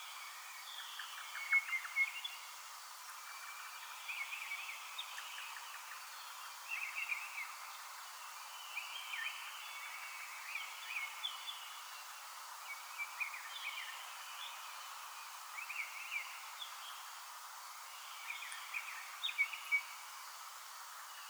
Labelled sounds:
Black-breasted Thrush (Turdus dissimilis)
- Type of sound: song